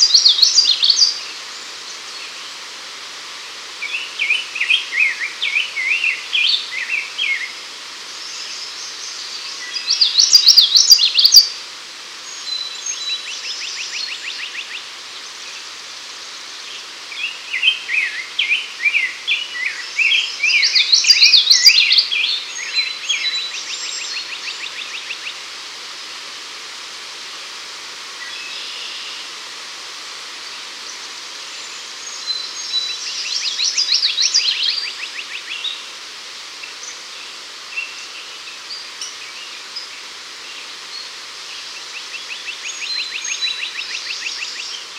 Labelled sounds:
Rose-breasted Grosbeak (Pheucticus ludovicianus)
- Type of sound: song